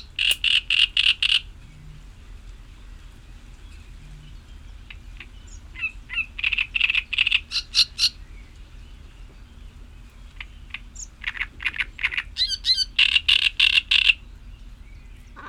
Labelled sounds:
Great Reed Warbler (Acrocephalus arundinaceus)
- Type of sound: song